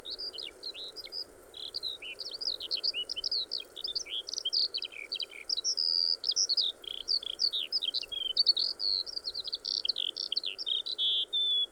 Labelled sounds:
Eurasian Skylark (Alauda arvensis)
- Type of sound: song
- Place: Le Monêtier-les-Bains, Hautes-Alpes, Provence-Alpes-Côte d'Azur, France
- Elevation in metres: 1500
- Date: 2018-07-13 20:00